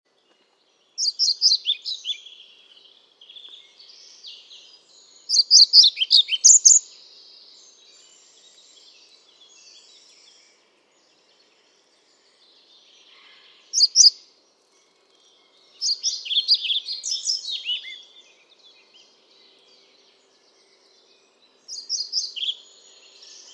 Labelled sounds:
European Pied Flycatcher (Ficedula hypoleuca)
- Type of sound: song
- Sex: male
- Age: adult
- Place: Geel, Antwerpen, Vlaanderen, Belgium
- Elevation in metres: 40
- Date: 2020-05-06 08:15